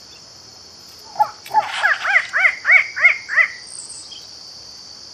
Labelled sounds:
Sungrebe (Heliornis fulica)
- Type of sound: song
- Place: Setor Samambaia, mata seca, perto da UFG-Agronomia, Goiânia-Goiás, Brazil
- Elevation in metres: 750
- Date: 2019-04-04 7:19